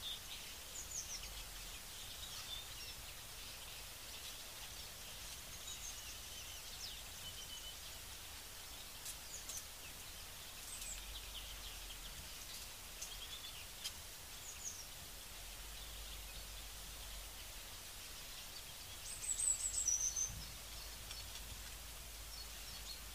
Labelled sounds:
Common Linnet (Linaria cannabina)